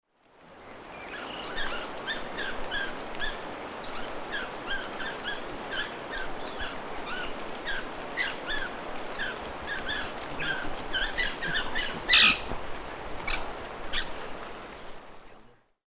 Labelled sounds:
White-breasted Parakeet (Pyrrhura albipectus)
- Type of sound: call
- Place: Zamora-Chinchipe: Río Bombuscaro, Ecuador
- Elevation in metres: 1000
- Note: Moore et al. 2013: Bird Sounds of Ecuador DVD single bird perched and in flight